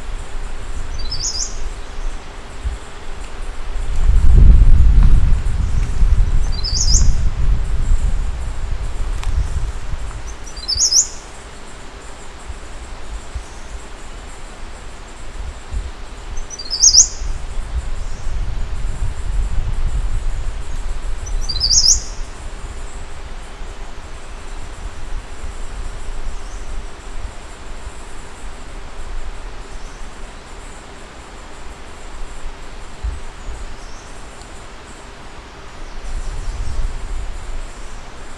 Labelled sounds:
Cabanis's Wren (Cantorchilus modestus)
- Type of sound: call